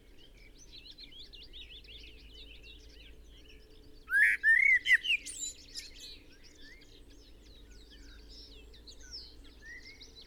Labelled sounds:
Common Blackbird (Turdus merula)
- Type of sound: song